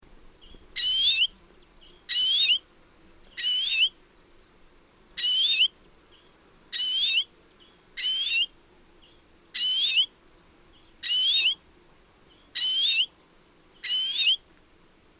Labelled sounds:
European Greenfinch (Chloris chloris)
- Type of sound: alarm call
- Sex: male
- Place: Bocchigliero, Province of Cosenza, Calabria, Italy
- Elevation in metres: 1000
- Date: 2013-07-25 18:41